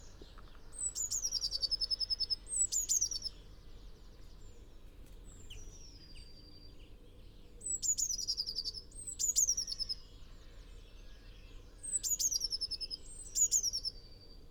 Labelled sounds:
Eurasian Blue Tit (Cyanistes caeruleus)
- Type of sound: call, song
- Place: Ryedale District (near Helperthorpe), North Yorkshire, England, United Kingdom
- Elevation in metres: 80
- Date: 2017-04-13 05:52